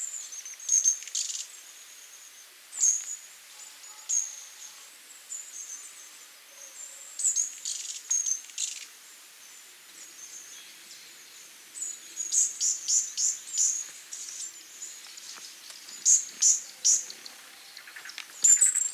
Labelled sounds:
Green-backed Firecrown (Sephanoides sephaniodes)
- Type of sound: call